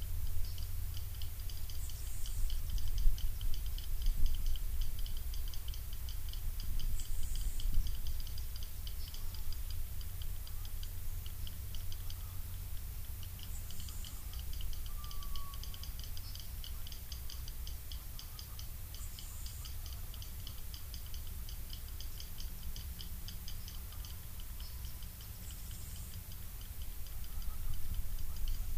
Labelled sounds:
Yellow Rail (Coturnicops noveboracensis)
- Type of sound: song